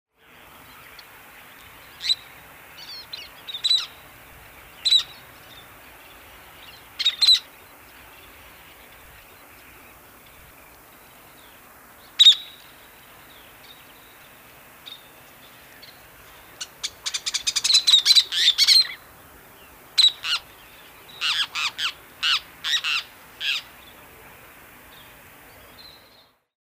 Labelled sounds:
Least Tern (Sternula antillarum)
- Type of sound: flight call
- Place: J Street Marina, Chula Vista, San Diego Co, California, United States
- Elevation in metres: 0
- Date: 2020-05-11 06:32